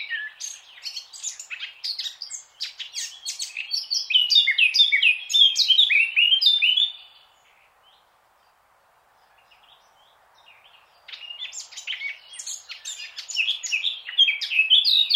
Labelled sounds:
Eurasian Blackcap (Sylvia atricapilla)
- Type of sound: song